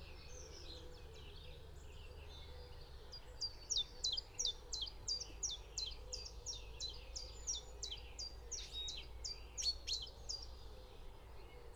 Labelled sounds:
Common Chiffchaff (Phylloscopus collybita)
- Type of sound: song